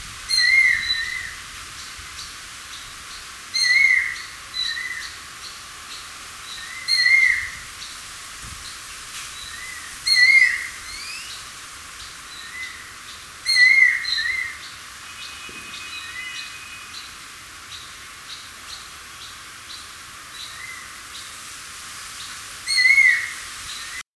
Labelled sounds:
Clay-colored Thrush (Turdus grayi)
- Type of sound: call
- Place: 1st District (near Managua), Managua, Nicaragua
- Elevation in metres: 130
- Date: 2016-07-17 18:00